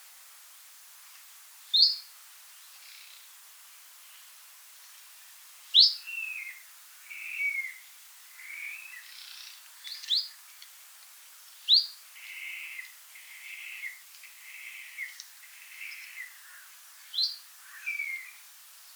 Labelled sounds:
Water Rail (Rallus aquaticus)
- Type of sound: call